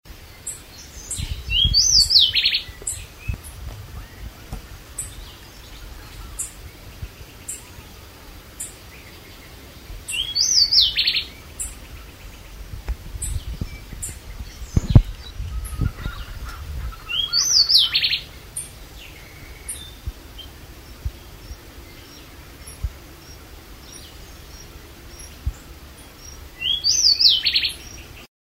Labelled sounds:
Happy Wren (Pheugopedius felix)
- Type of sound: song
- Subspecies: pallidus
- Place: Barranca de Huentitán, Guadalajara, Jalisco, Mexico
- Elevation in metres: 1400
- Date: 2015-08-04 11:00